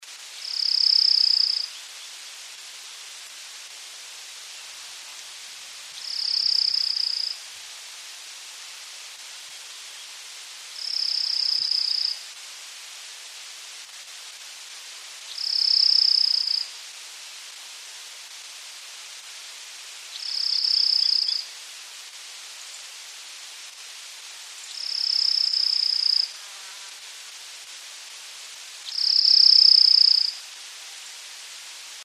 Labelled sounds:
Dark-eyed Junco (Junco hyemalis)
- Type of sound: song
- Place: McKinley Bar Hiking Trail, Alaska, United States
- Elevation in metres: 611
- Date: 2011-06-06 14:25
- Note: Open, white spruce woodland about 2 km from the McKinley River